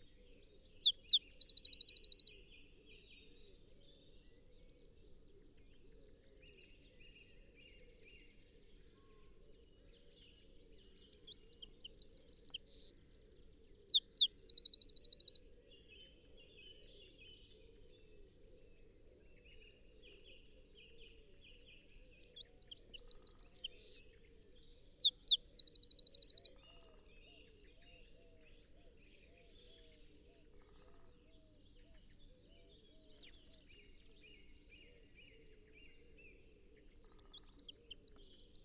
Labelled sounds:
Eurasian Wren (Troglodytes troglodytes)
- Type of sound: song